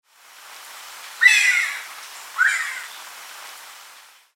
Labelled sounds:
Slaty-breasted Wood Rail (Aramides saracura)
- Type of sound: song
- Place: Praia do Felix, Ubatuba, Sao Paulo, Brazil
- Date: 2004-02-16